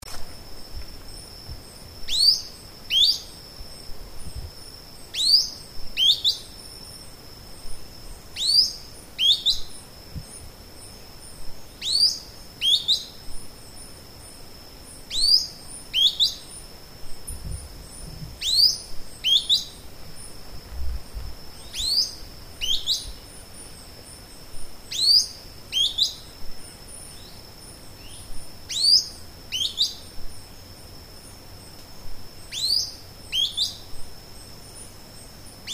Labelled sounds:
Ochre-cheeked Spinetail (Synallaxis scutata)
- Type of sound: song
- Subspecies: whitii
- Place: Aguas Negras, PN Calilegua, Jujuy, Argentina
- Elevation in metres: 800
- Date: 2013-01-27 10:30